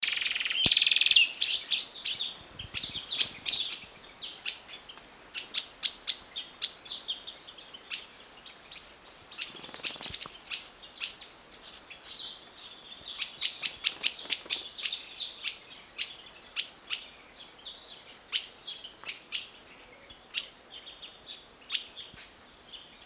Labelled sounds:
Sao Tome Weaver (Ploceus sanctithomae)
- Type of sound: call
- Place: Bom Successo, Sao Tome
- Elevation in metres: 130
- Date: 2016-08-01 06:04